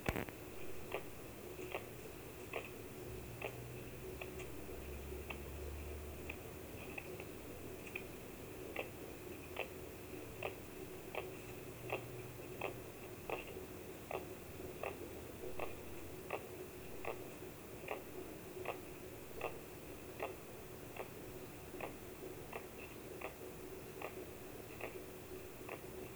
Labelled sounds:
Poecilimon inflatus